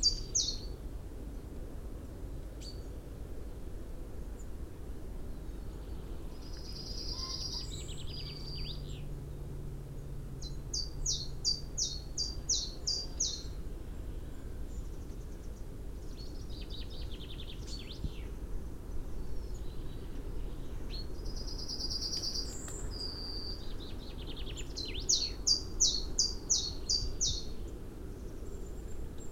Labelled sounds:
Common Chiffchaff (Phylloscopus collybita)
- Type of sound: song